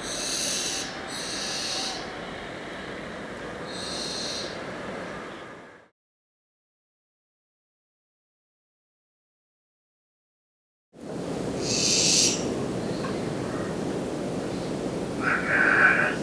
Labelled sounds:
Western Barn Owl (Tyto alba)